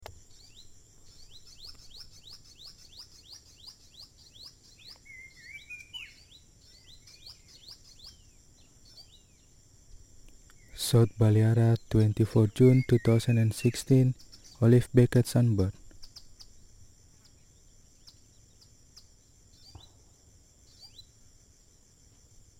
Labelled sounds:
Olive-backed Sunbird (Cinnyris jugularis)
- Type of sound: call
- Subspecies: plateni
- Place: Sikeli, Kabaena Island, South East Sulawesi, Indonesia
- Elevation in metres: 10
- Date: 2016-06-24 07:00